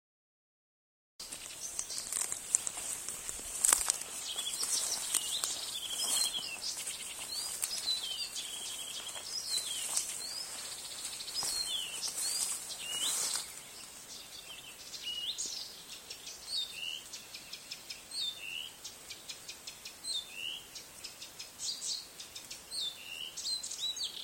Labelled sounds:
Blyth's Reed Warbler (Acrocephalus dumetorum)
- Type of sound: song
- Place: Gmina Świątki (near Gołogóra), olsztyński, warmińsko-mazurskie, Poland
- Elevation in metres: 110
- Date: 2012-07-05 22:00